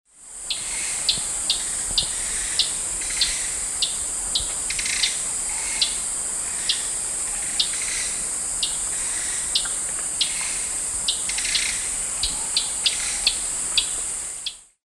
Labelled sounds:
Buff-rumped Warbler (Myiothlypis fulvicauda)
- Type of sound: call
- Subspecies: fulvicauda
- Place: Orellana: Payamino, Ecuador
- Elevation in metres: 350